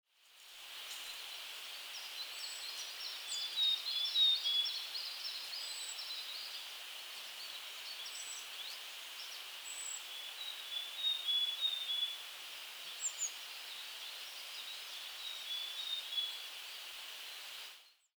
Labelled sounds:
Willow Tit (Poecile montanus)
- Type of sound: song
- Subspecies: baicalensis
- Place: Ridder, Ivanovskiy Mountains, Kazakhstan
- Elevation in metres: 1300
- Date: 2013-06-29 09:00
- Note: Sino-Japanese song type. Other ind than XC145196, XC145185 and XC145186